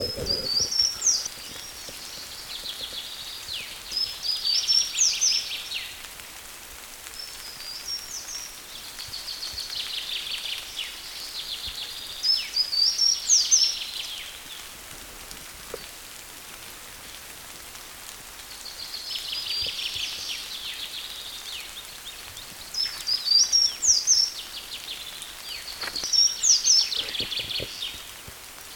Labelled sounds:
Short-toed Treecreeper (Certhia brachydactyla)
- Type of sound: song
- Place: Troodos, Cyprus
- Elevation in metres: 1700
- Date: 2021-03-12 08:30